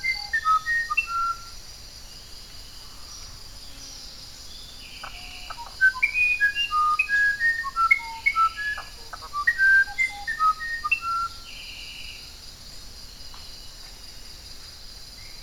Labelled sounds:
Musician Wren (Cyphorhinus arada)
- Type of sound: song